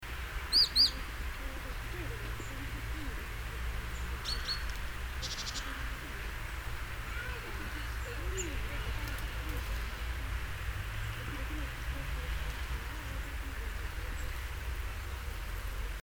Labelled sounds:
Great Tit (Parus major)
- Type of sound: call
- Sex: male
- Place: Warszawa (near Warsaw), Warszawa, Masovian Voivodeship, Poland
- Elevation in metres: 90
- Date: 2013-02-16 13:00
- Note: "Russian type", through last 1 week - birds seen more offen in Warsaw (5places and min 8birds, compared to 3 places before and 3-4 birds) migrating to the NEE. All voices is Great Tit